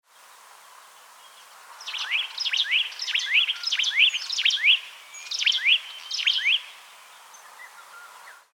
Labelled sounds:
Chubb's Cisticola (Cisticola chubbi)
- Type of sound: song
- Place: Mgahinga National Park, Kisoro, Uganda
- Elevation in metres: 2400
- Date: 2015-02-24 08:33